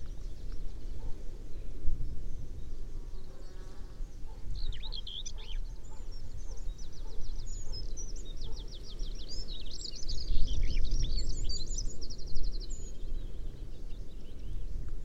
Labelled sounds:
Common Whitethroat (Curruca communis)